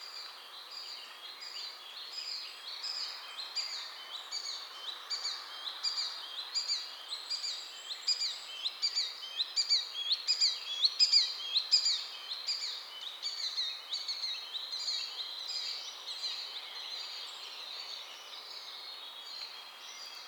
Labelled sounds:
Green Sandpiper (Tringa ochropus)
- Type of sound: song
- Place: Hov, Uppsala, Uppsala län, Sweden
- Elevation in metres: 30
- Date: 2022-06-07 04:47